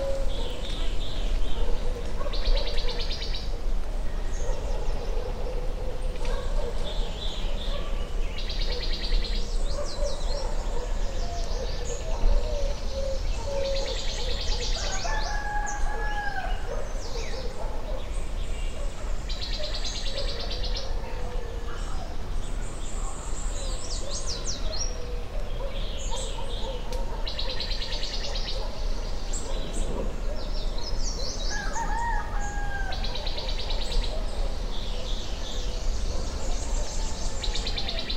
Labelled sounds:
San Andres Vireo (Vireo caribaeus)
- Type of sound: song